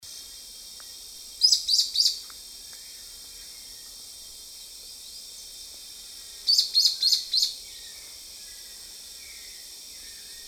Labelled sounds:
Black-billed Scythebill (Campylorhamphus falcularius)
- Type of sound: call
- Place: Estação Ecológica de Bananal, Bananal, São Paulo, Brazil
- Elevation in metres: 1400
- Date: 2015-01-01 10:38